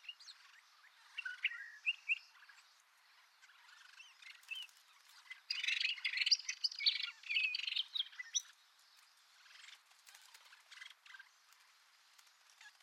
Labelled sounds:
Curve-billed Thrasher (Toxostoma curvirostre)
- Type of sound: call